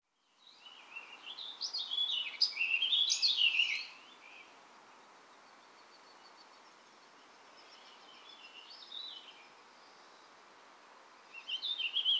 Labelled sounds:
Warbling Vireo (Vireo gilvus)
- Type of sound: song
- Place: Raymore Park (near Toronto), Toronto, Ontario, Canada
- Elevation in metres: 110
- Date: 2021-05-27 06:00
- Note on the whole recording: Stereo spaced EM272s